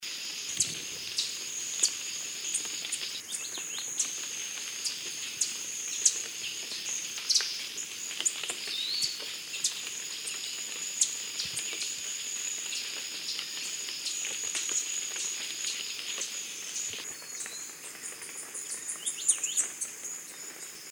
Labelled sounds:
Paradise Tanager (Tangara chilensis)
- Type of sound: call, calls
- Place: Igarapé Chandless-chá, Parque Estadual Chandless, Manuel Urbano, Acre, Brazil
- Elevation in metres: 200
- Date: 2008-02-22 7:51